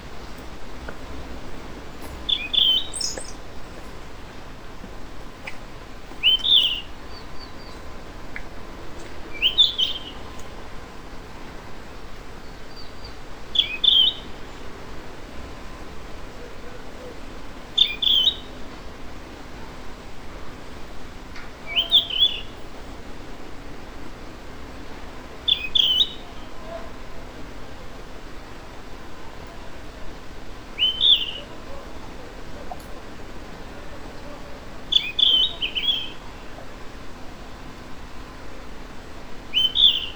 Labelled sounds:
Yellow-rumped Flycatcher (Ficedula zanthopygia)
- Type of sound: song
- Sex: male
- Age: adult
- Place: College of Engineering Entrance (near Seoul), Seoul, South Korea
- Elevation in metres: 120
- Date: 2023-04-24 13:00
- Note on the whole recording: One male individual was perched on a tree snag, 5 meters away from a busy hiking trail, and kept singing for several minutes